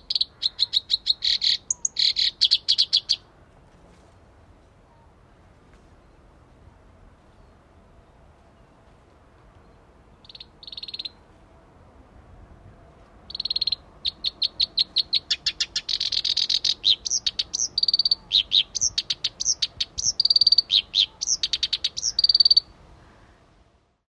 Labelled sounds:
Black-browed Reed Warbler (Acrocephalus bistrigiceps)
- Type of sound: song